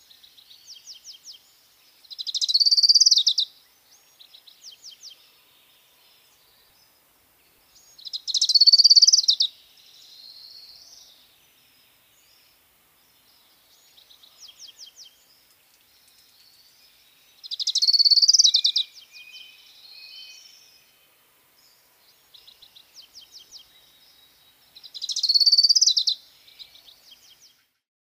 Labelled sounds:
Orange-crowned Warbler (Leiothlypis celata)
- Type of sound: song